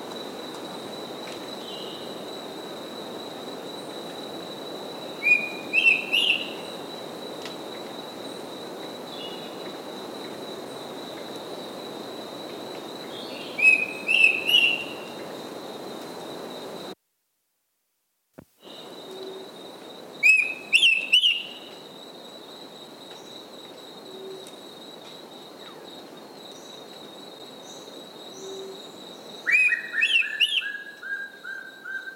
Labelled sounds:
Cundinamarca Antpitta (Grallaria kaestneri)
- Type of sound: song